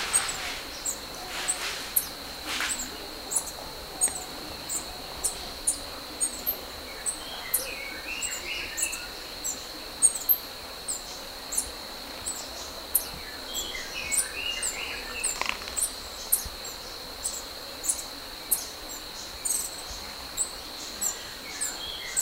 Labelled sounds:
African Dusky Flycatcher (Muscicapa adusta)
- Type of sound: song